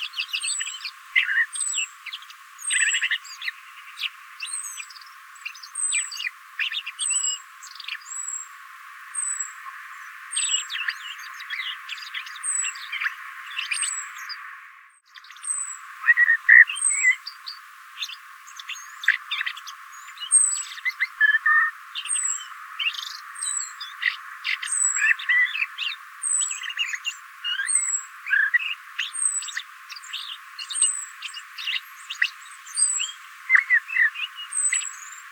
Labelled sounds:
Common Blackbird (Turdus merula)
- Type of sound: subsong